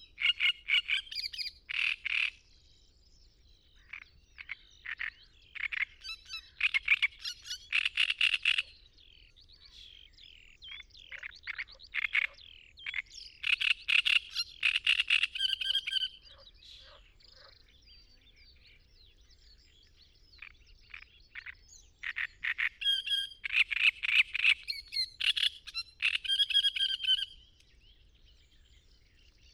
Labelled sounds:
Great Reed Warbler (Acrocephalus arundinaceus)
- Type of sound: song